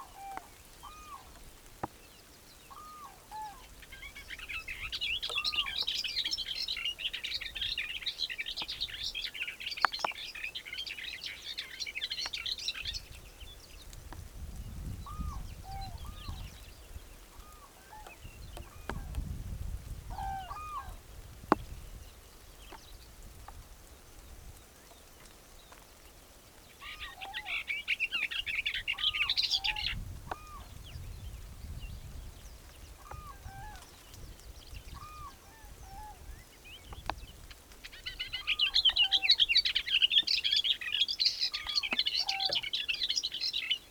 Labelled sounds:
Booted Warbler (Iduna caligata)
- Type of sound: song